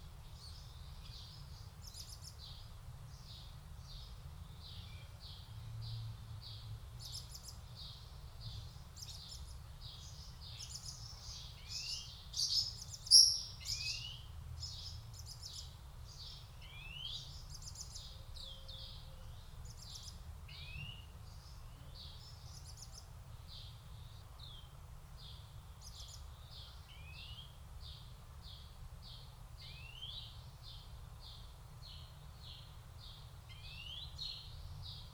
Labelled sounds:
European Greenfinch (Chloris chloris)
- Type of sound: song